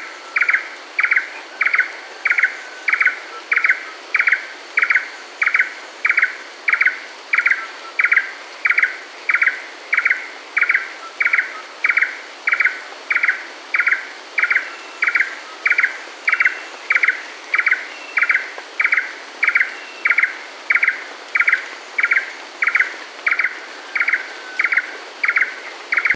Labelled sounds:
Blue-eared Barbet (Psilopogon duvaucelii)
- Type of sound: song